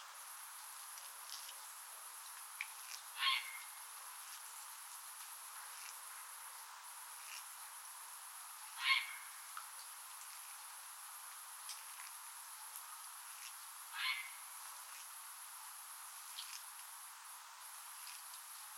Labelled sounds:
Grey Heron (Ardea cinerea)
- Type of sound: flight call